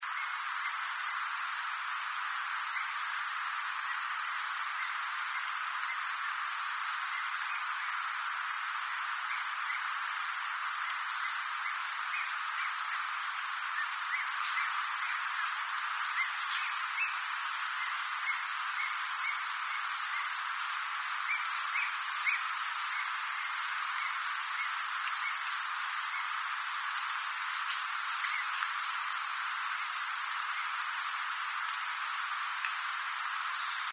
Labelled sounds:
Ornate Hawk-Eagle (Spizaetus ornatus)
- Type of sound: flight call
- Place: Pousada Rio Azul, PA, Brazil
- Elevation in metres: 220
- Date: 2008-05-20 10:32
- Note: filtered below 1100 Hz to diminish noise from nearby rapids